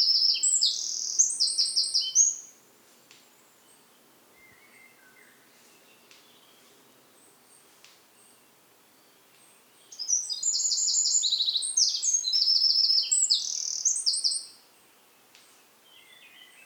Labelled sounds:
Eurasian Wren (Troglodytes troglodytes)
- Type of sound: song